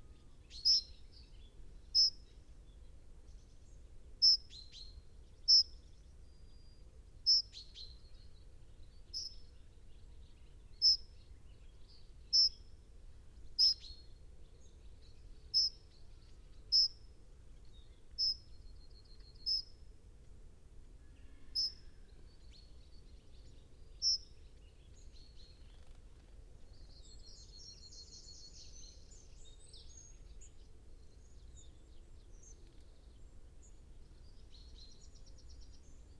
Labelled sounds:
Dunnock (Prunella modularis)
- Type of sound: call